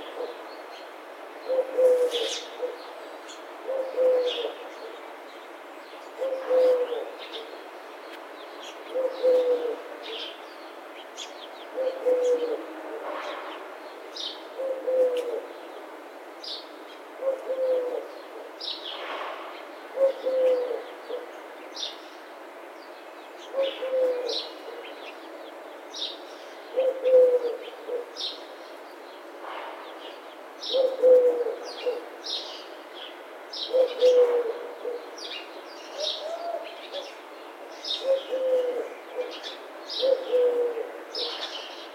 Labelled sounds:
Eurasian Collared Dove (Streptopelia decaocto)
- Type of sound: call